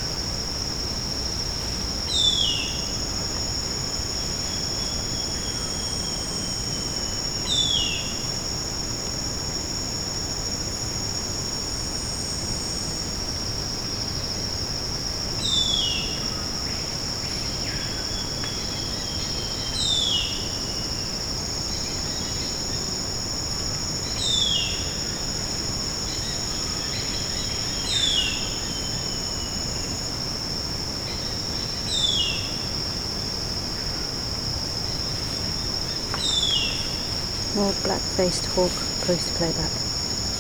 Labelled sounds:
Black-faced Hawk (Leucopternis melanops)
- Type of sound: song